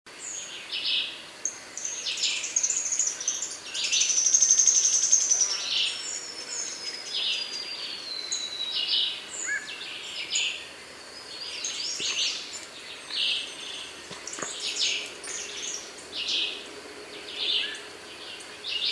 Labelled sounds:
Sharp-billed Treehunter (Heliobletus contaminatus)
- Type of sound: call, song
- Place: São Francisco de Paula, Brazil
- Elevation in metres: 850
- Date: 2002-11-27 07:14
- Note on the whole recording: sub-montane forest